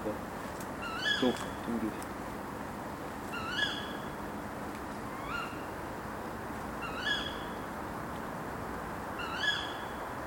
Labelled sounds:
Tawny Owl (Strix aluco)
- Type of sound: call